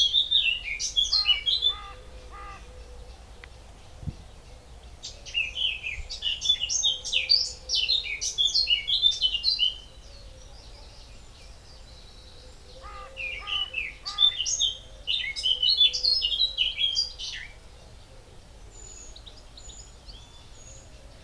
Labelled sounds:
Eurasian Blackcap (Sylvia atricapilla)
- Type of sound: song